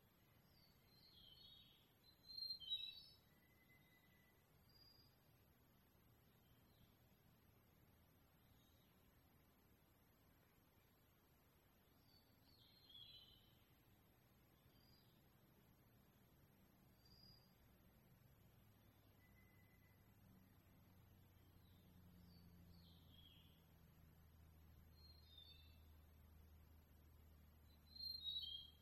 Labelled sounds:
White-tailed Robin (Myiomela leucura)
- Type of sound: song